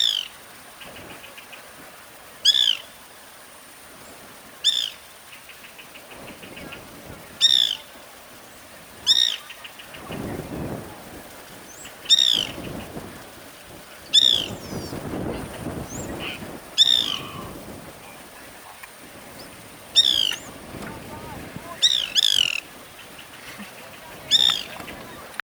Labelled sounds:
White Woodpecker (Melanerpes candidus)
- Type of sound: call